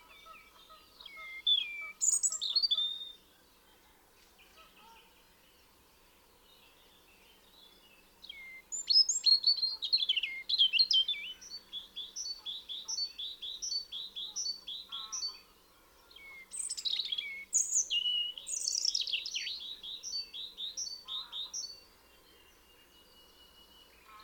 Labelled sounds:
European Robin (Erithacus rubecula)
- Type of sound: song